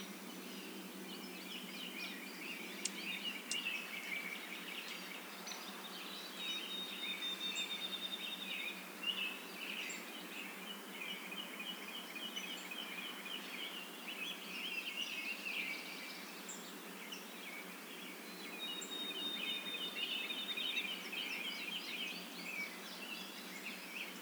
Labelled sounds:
Black-throated Blue Warbler (Setophaga caerulescens)